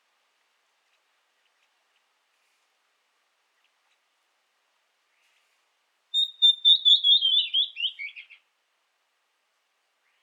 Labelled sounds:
Southern Chestnut-tailed Antbird (Sciaphylax hemimelaena)